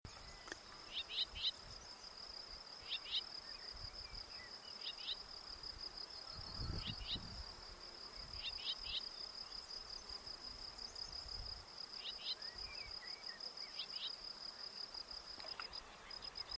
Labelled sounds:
Common Whitethroat (Curruca communis)
- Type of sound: call, song
- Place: Donões, Montalegre, Vila Real, Portugal
- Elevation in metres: 950
- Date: 2018-07-07 12:02